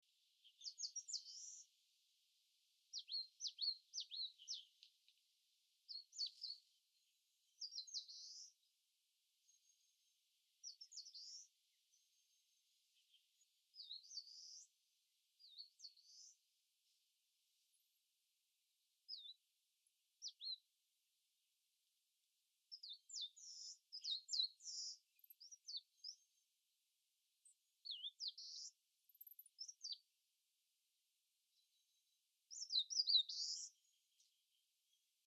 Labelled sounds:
Eastern Crowned Warbler (Phylloscopus coronatus)
- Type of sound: song
- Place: Shanghai, Shanghai Shi, Haiwan Forest Park, China
- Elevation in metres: 0
- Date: 2019-05-12 10:00